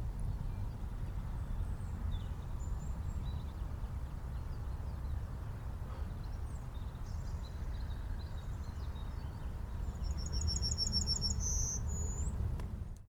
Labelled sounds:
Yellowhammer (Emberiza citrinella)
- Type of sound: song